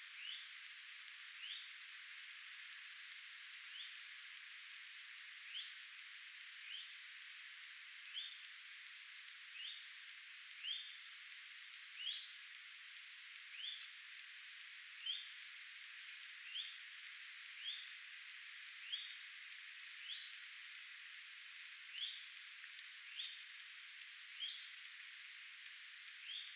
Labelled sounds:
Common Chiffchaff (Phylloscopus collybita)
- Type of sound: call